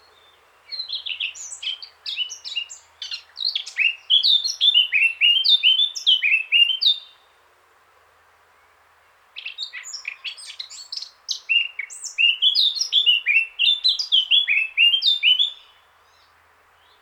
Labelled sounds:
Eurasian Blackcap (Sylvia atricapilla)